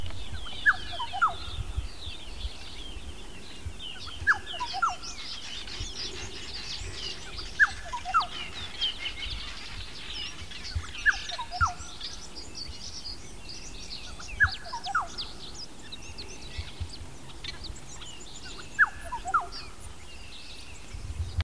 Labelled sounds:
Black-headed Oriole (Oriolus larvatus)
- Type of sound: call
- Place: Grahamstown, Western District, Eastern Cape, South Africa
- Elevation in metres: 320
- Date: 2014-10-15 06:00
- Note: No modification. Bird sitting in tall tree. Early morning call